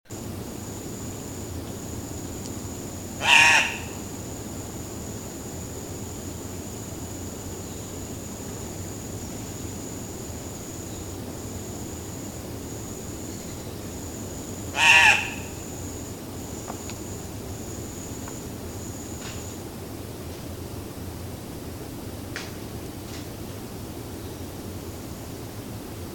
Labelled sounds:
Andean Cock-of-the-rock (Rupicola peruvianus)
- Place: Vereda La Esmeralda, Alto río Yurayaco, Colombia
- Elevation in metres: 1000
- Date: 2000-01-09